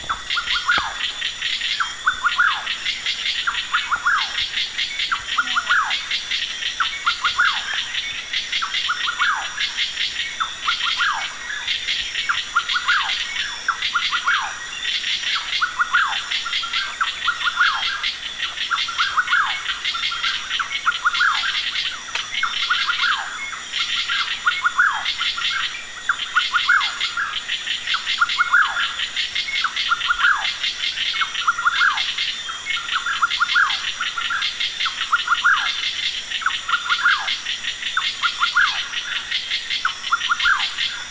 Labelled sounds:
Rufous Nightjar (Antrostomus rufus)
- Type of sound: song
- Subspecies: otiosus
- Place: Ravine la Chaloupe, near Des Barra, St. Lucia, St Lucia
- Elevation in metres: 220
- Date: 1994-04-23
- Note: Responding to playback. Cicadas and another Rufous Nightjar in background